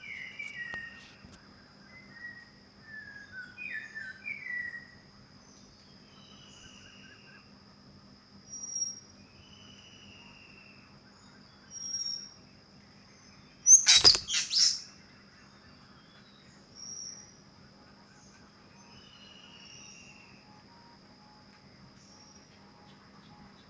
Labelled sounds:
Malabar Whistling Thrush (Myophonus horsfieldii)